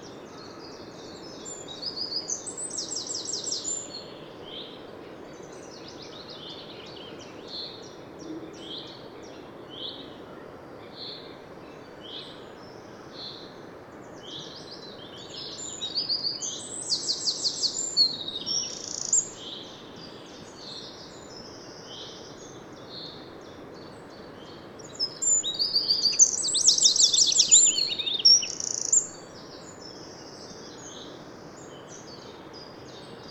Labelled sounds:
Eurasian Wren (Troglodytes troglodytes)
- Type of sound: song